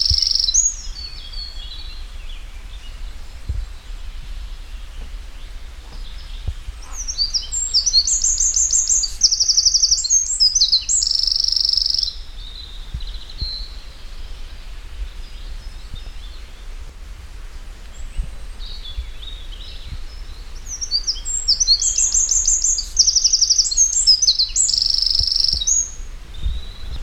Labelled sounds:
Eurasian Wren (Troglodytes troglodytes)
- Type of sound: song